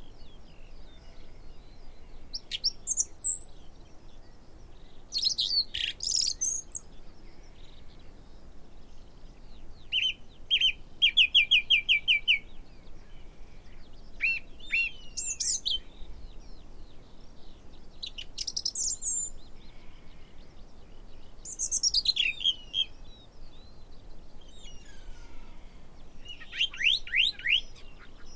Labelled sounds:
Song Thrush (Turdus philomelos)
- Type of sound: song